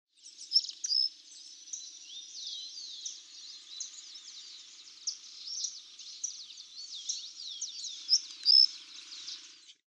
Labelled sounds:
White-winged Black Tyrant (Knipolegus aterrimus)